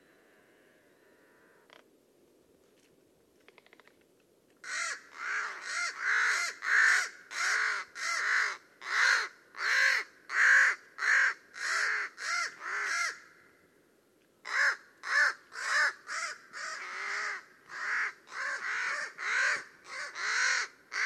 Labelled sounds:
Hispaniolan Palm Crow (Corvus palmarum)
- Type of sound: call